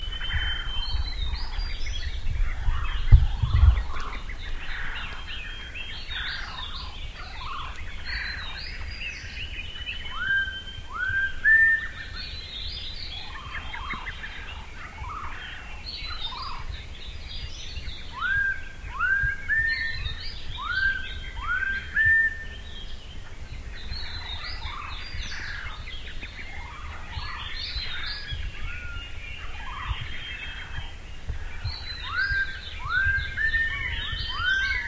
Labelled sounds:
Spotted Laughingthrush (Ianthocincla ocellata)
- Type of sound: call
- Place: Hunan province, Ba Da Gong Shan, China
- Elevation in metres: 1500
- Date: 2010-06-06